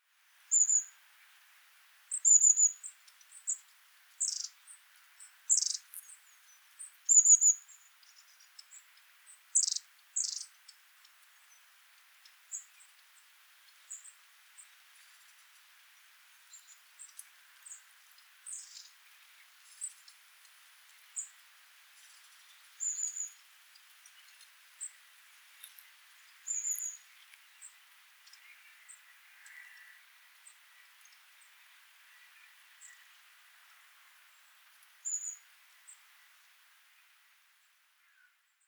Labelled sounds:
Long-tailed Tit (Aegithalos caudatus)
- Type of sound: call
- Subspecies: rosaceus
- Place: Lyme Regis, Dorset, England, United Kingdom
- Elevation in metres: 20
- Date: 2021-12-22 08:45
- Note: Contact calls by small flock moving through bushes and brambles